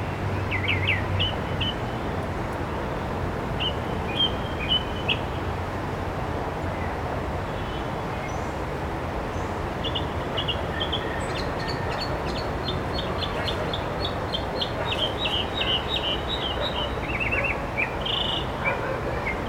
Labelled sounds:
Northern Mockingbird (Mimus polyglottos)
- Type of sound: song